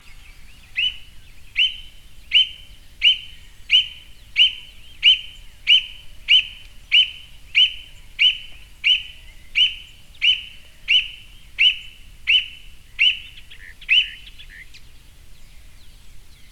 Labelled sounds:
Squirrel Cuckoo (Piaya cayana)
- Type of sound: song
- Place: Peninsula de Araya, Sucre 0 -, Venezuela
- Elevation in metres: 100
- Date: 2003-07-28 07:45